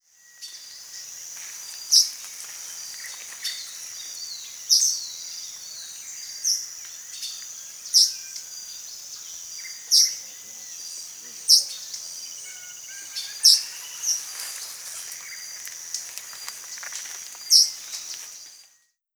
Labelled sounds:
American Pygmy Kingfisher (Chloroceryle aenea)
- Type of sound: call
- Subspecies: aenea
- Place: Meerzorg, Meerzorg, Commewijne, Suriname
- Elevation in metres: 10
- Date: 2023-02-19 07:30